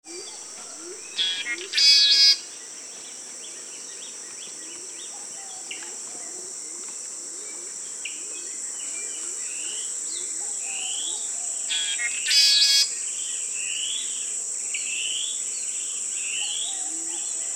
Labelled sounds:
Spangled Drongo (Dicrurus bracteatus)
- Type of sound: call
- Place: Kingfisher Park Julatten, Atherton Tableland Qld, Australia
- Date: 2011-12-24 07:13